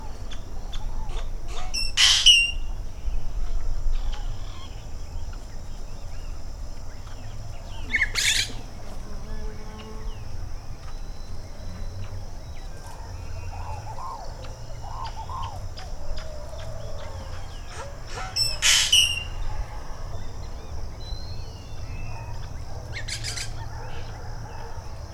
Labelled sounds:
Mexican Cacique (Cassiculus melanicterus)
- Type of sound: song
- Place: Puerto Arista, Chiapas, Mexico
- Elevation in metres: 3
- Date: 2006-01-07 9:00